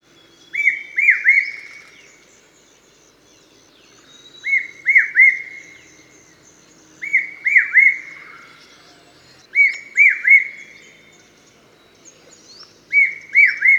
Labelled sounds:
Dark Hawk-Cuckoo (Hierococcyx bocki)
- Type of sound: song
- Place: Mount Kinabalu, Sabah, Borneo, Malaysia
- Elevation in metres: 3600
- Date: 2014-01-05 06:35